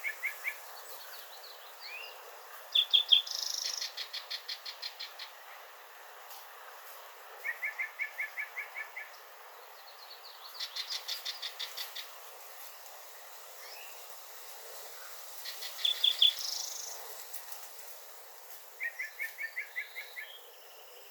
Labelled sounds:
Yellow-breasted Chat (Icteria virens)
- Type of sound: song